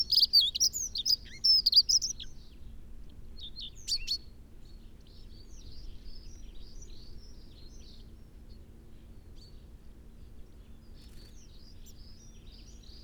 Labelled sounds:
Dunnock (Prunella modularis)
- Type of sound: song
- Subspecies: occidentalis
- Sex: male
- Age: adult
- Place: Ryedale District (near Weaverthorpe), North Yorkshire, England, United Kingdom
- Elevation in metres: 90
- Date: 2021-03-17 07:58
- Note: Dunnock song ... dpa 4060s in parabolic ... to MixPre3 ... not edited ... background noise